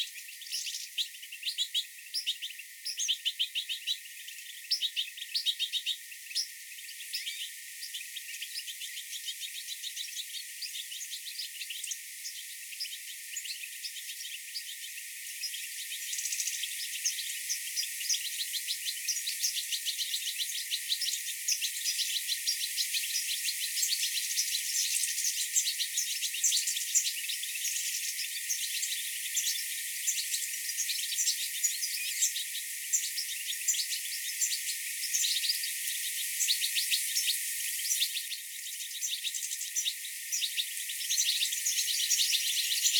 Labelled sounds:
European Goldfinch (Carduelis carduelis)
- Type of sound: call